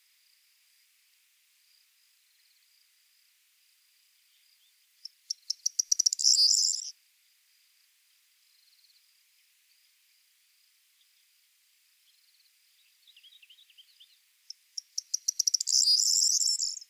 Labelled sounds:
Corn Bunting (Emberiza calandra)
- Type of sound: song